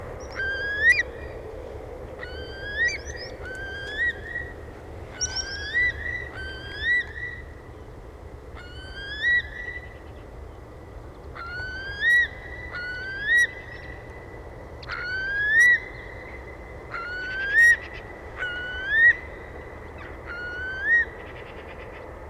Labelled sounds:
Eurasian Curlew (Numenius arquata)
- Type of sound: flight call
- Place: Loon-Plage, Nord, Hauts-de-France, France
- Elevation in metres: 0
- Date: 2020-09-06 10:00